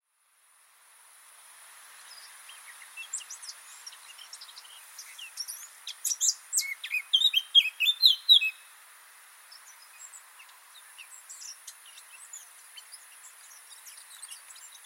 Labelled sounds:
Eurasian Blackcap (Sylvia atricapilla)
- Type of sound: song
- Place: Litoral de Moledo (near Vila Praia de Âncora), Caminha, Viana do Castelo, Portugal
- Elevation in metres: 10
- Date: 2021-07-24 18:44